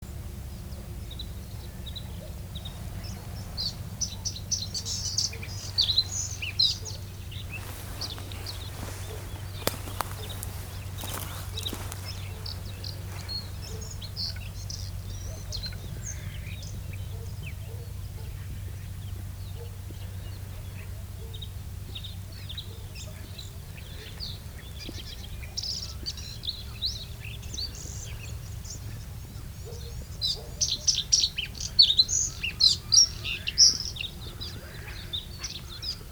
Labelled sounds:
Bluethroat (Luscinia svecica)
- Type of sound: song
- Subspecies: pallidogularis
- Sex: male
- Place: Khromtau District, Aktobe, Kazakhstan
- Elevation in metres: 260
- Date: 2014-04-28 04:30